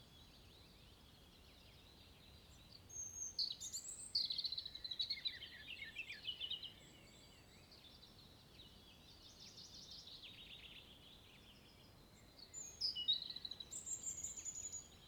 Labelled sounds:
European Robin (Erithacus rubecula)
- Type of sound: song